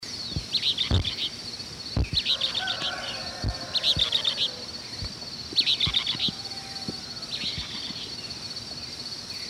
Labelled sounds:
Lesser Elaenia (Elaenia chiriquensis)
- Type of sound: dawn song
- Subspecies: albivertex
- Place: Zamora-Chinchipe: Bellavista, Palanda-Zumba road, Ecuador
- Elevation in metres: 1350
- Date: 2001-02-15 06:00